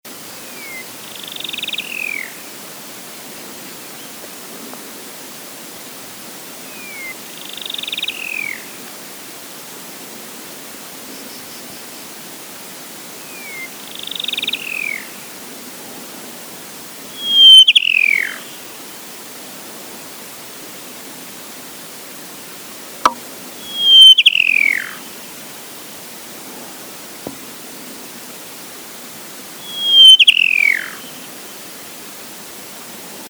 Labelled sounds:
African Rock Pipit (Anthus crenatus)
- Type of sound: song
- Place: Wellwood, Graaff Reinet, Eastern Cape, South Africa
- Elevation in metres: 1400
- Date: 2015-03-16 08:00
- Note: male bird sing 2 song variations